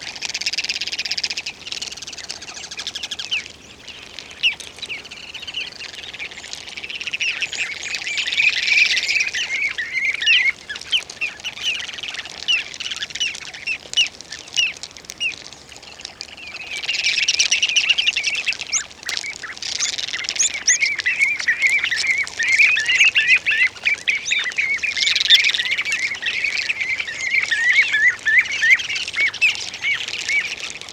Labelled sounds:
Ruddy Turnstone (Arenaria interpres)